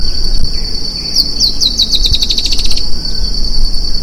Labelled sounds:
Dusky-tailed Antbird (Drymophila malura)
- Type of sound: song
- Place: Estação Ecológica Mata Preta, Abelardo Luz, Santa Catarina, Brazil
- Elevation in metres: 950
- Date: 2014-02-03 08:00